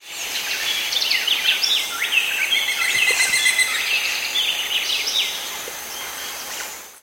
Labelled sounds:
Spot-breasted Woodpecker (Colaptes punctigula)
- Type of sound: call
- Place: Matoury, La Levée, French Guiana
- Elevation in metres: 10
- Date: 2019-09-11 07:00